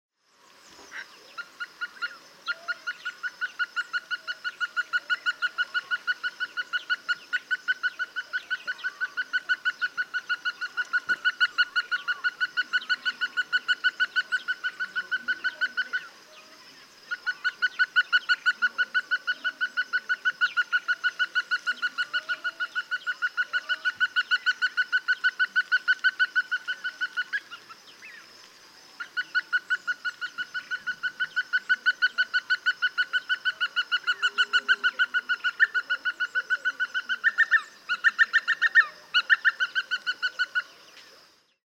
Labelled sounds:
Hemprich's Hornbill (Lophoceros hemprichii)
- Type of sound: call
- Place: Portuguese bridge, Debre Libanos, Ethiopia
- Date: 2015-11-30 18:00